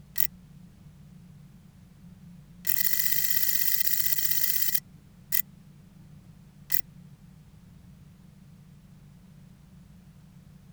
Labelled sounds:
Italian Bush-cricket (Montana stricta)
- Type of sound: calling song
- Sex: male
- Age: adult
- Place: (Puglia) Altamura – Santeramo in Colle, ca. 5 km W of Santeramo in C. 12VI2010 loc2, Italy
- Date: 2010-06-14
- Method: studio recording